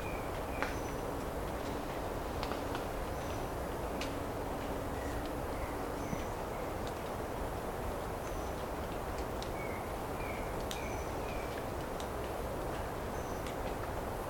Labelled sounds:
Uniform Antshrike (Thamnophilus unicolor)